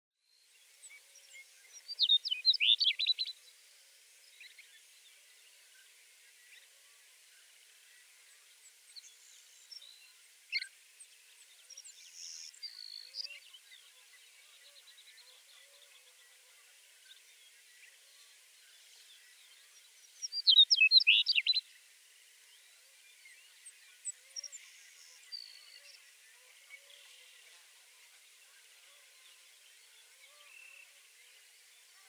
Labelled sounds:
Chestnut-collared Longspur (Calcarius ornatus)
- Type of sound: call, song
- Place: Benton Lake NWR, Great Falls, Montana, United States
- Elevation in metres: 1100
- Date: 2011-05-31 13:30